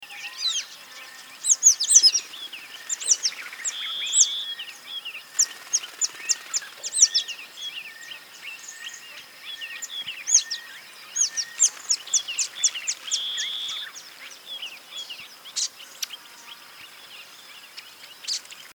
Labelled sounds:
Speckled Mousebird (Colius striatus)
- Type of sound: call, flight call
- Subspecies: kikuyensis
- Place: PDs Patch, W of Arusha, Arusha Region, Tanzania
- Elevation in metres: 1400
- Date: 2017-11-07 14:03
- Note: calls flying off